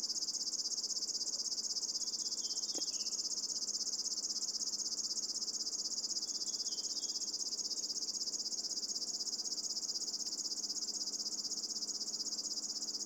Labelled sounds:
River Warbler (Locustella fluviatilis)
- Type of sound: song